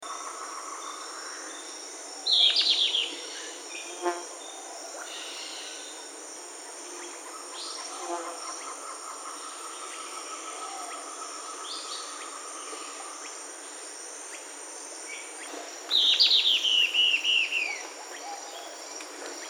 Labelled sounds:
Yellow-crowned Elaenia (Myiopagis flavivertex)
- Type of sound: call
- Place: Carauari, State of Amazonas, Brazil
- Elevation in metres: 100
- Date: 2014-12-02 06:30